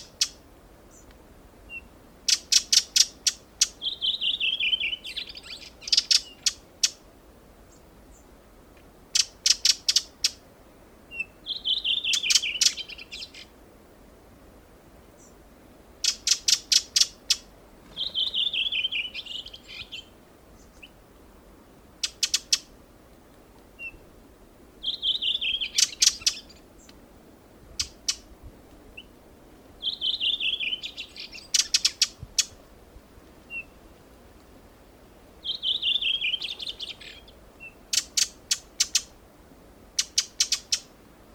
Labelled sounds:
Redwing (Turdus iliacus)